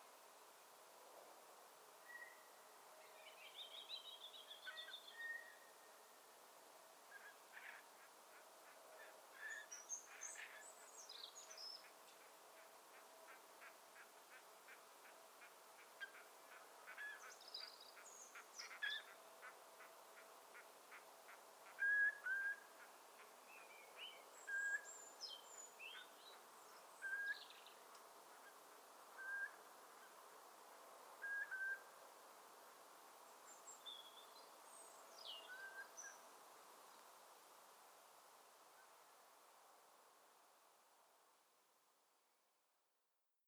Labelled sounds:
Eurasian Curlew (Numenius arquata)
- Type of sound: flight call